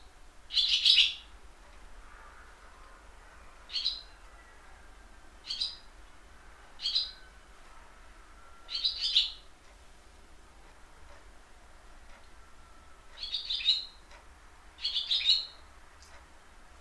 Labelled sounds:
Barn Swallow (Hirundo rustica)